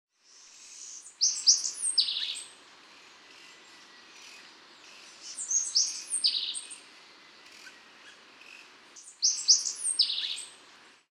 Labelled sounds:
Bananaquit (Coereba flaveola)
- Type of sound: song
- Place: Peperpot, Commewijne, Suriname
- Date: 2007-03-14